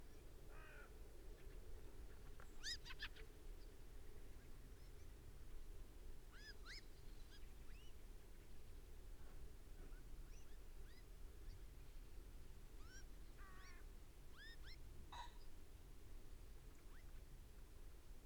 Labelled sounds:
Fieldfare (Turdus pilaris)
- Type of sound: call, flight call
- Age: adult
- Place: Ryedale District, (near West Lutton), North Yorkshire, England, United Kingdom
- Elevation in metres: 100
- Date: 2020-11-28 08:31